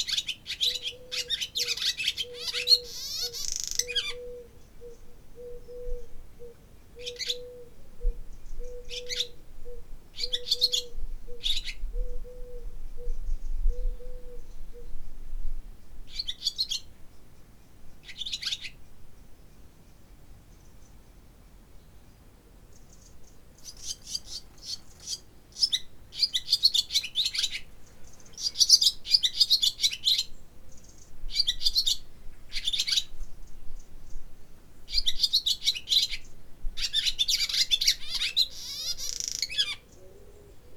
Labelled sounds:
Barn Swallow (Hirundo rustica)
- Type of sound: call